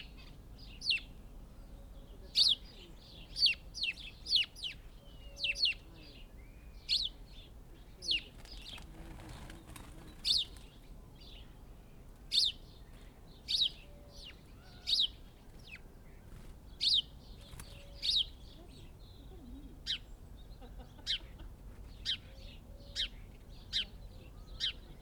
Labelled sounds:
House Sparrow (Passer domesticus)
- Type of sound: call